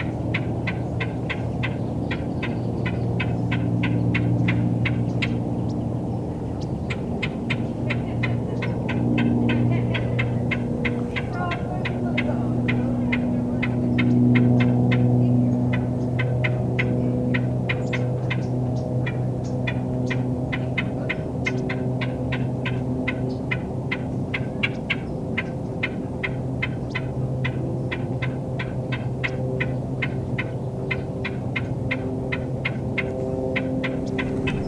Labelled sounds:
Cactus Wren (Campylorhynchus brunneicapillus)
- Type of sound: call